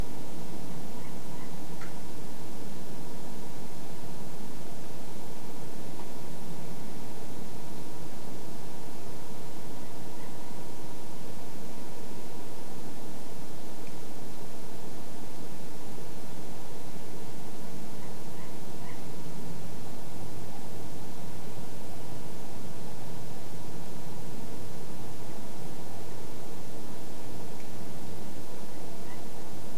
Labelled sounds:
Tawny Owl (Strix aluco)
- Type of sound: song
- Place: Beaumont-lès-Valence, Drôme, Auvergne-Rhône-Alpes, France
- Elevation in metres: 150
- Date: 2020-04-14 01:09